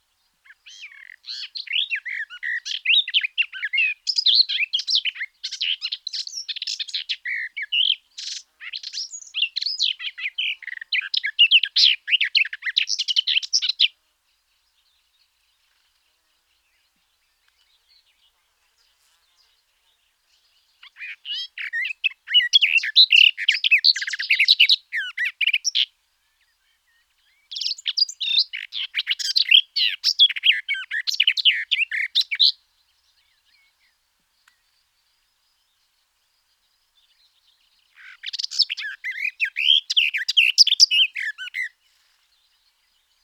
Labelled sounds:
Garden Warbler (Sylvia borin)
- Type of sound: song
- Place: Frossay, Loire-Atlantique, Pays de la Loire, France
- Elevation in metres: 0
- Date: 2017-06-04 09:15